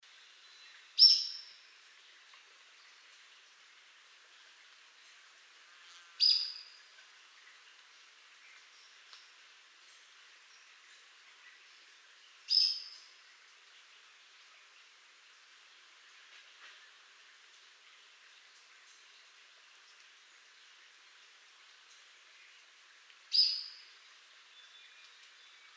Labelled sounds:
Scaly-throated Foliage-gleaner (Anabacerthia variegaticeps)
- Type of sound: call
- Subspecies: variegaticeps
- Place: Campamento El Triunfo, Chiapas, Mexico
- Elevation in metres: 1900
- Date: 2015-03-23 11:22
- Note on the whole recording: now in very, very delayed response to playback, giving the more leaftosser-like call; 3rd recording of this individual on this date